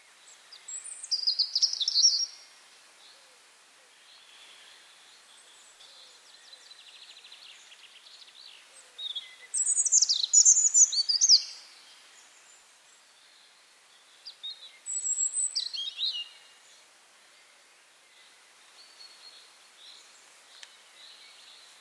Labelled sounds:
European Robin (Erithacus rubecula)
- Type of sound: song